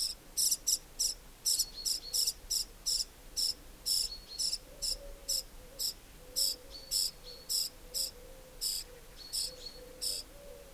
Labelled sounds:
Common Starling (Sturnus vulgaris)